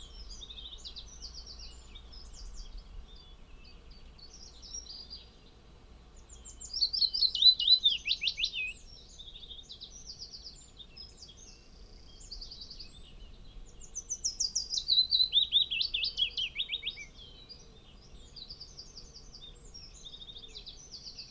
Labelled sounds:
Willow Warbler (Phylloscopus trochilus)
- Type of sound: song